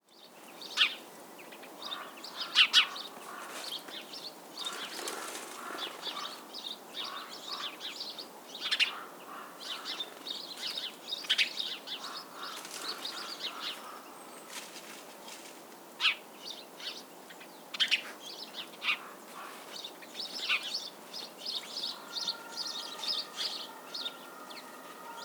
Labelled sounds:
House Sparrow (Passer domesticus)
- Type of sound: call, song
- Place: Ardetzenberg, Feldkirch, Vorarlberg, Austria
- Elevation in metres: 550
- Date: 2022-01-22 16:30
- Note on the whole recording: in a hedge